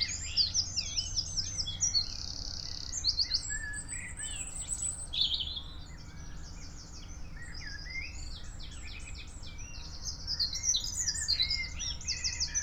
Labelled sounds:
Eurasian Wren (Troglodytes troglodytes)
- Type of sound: song